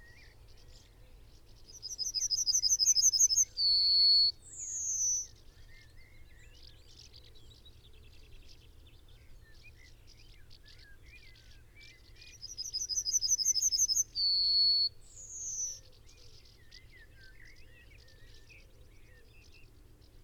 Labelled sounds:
Yellowhammer (Emberiza citrinella)
- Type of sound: song